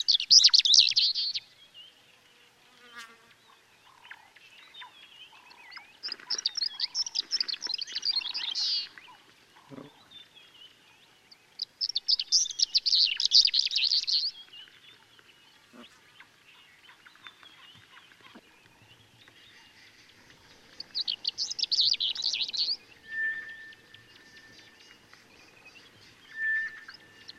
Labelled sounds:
Fawn-colored Lark (Calendulauda africanoides)
- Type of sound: song